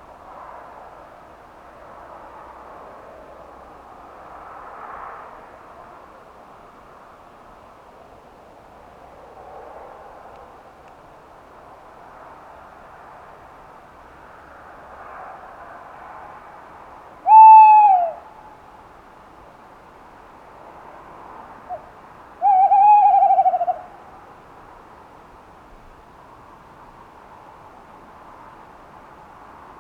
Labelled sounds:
Tawny Owl (Strix aluco)
- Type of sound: song